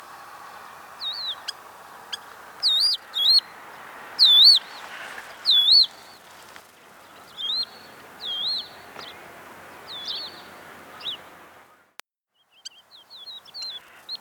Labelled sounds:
Crested Lark (Galerida cristata)
- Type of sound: flight call, song
- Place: HaArava Region (near Eilat), Be'er Sheva, South District, Israel
- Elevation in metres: 10
- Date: 2016-04-11 17:50